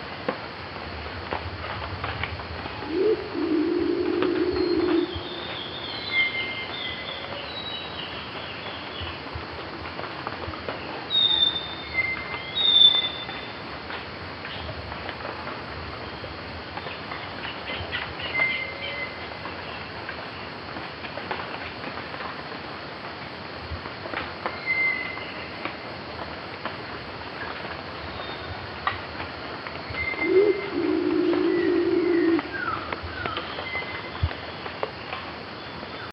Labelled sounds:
Cinnamon-bellied Imperial Pigeon (Ducula basilica)
- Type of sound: song